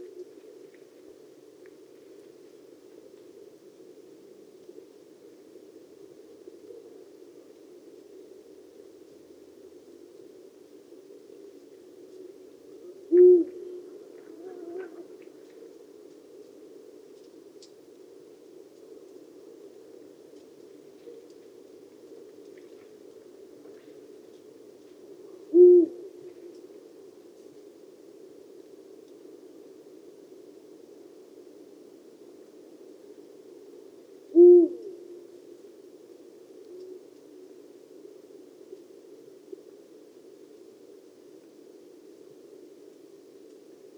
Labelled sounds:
Eurasian Eagle-Owl (Bubo bubo)
- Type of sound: song